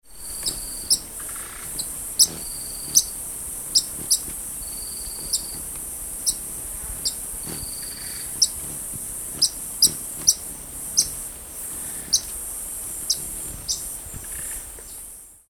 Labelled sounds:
Straight-billed Hermit (Phaethornis bourcieri)
- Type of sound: call
- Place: ExplorNapo and ACTS, Loreto, Peru
- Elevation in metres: 100
- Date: 2011-08-09 12:06
- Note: While feeding at unidentified red flowers in understory